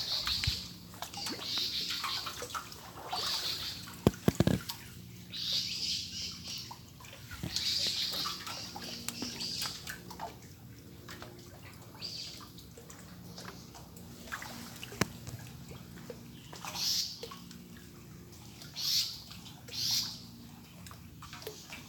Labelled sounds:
Broad-billed Flycatcher (Myiagra ruficollis)
- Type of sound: song